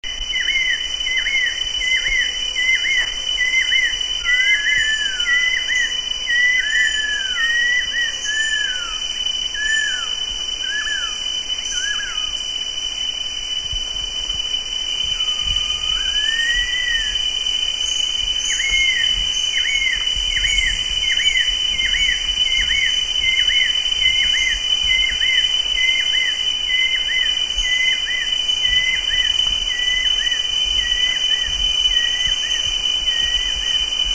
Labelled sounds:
Banded Kingfisher (Lacedo pulchella)
- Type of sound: song
- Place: Pasoh Forest Reserve, Negeri Sembilan, Malaysia
- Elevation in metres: 90
- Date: 1986-02-02 17:45
- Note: 2-3 birds in middle storey in tall secondary forest. Overcast sky after extensive rain